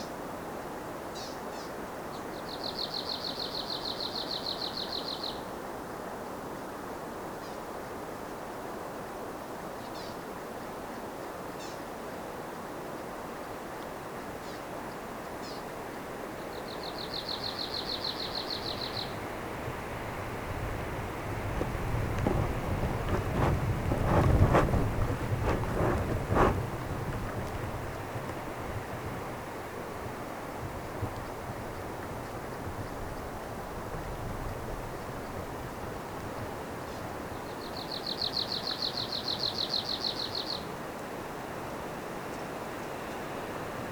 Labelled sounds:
Arctic Warbler (Phylloscopus borealis)
- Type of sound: song